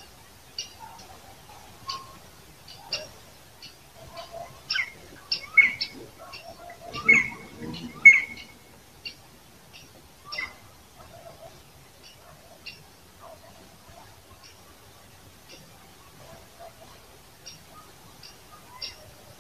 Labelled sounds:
Black Woodpecker (Dryocopus martius)